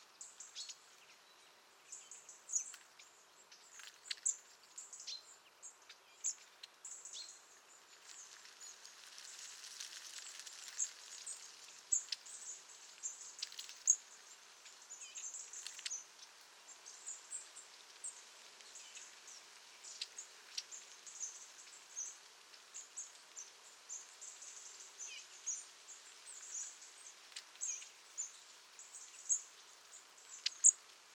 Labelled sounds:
Long-tailed Tit (Aegithalos caudatus)
- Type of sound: call